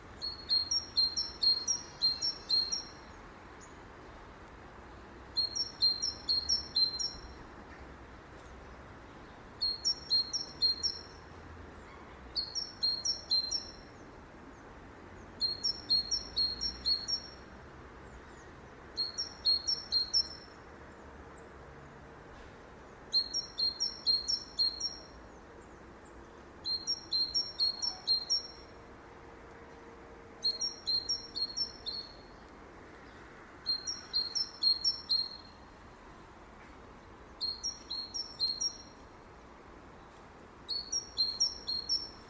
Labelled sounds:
Great Tit (Parus major)
- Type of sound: song
- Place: Brederolaan, Eindhoven, Noord-Brabant, Netherlands
- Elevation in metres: 20
- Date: 2022-12-23 11:40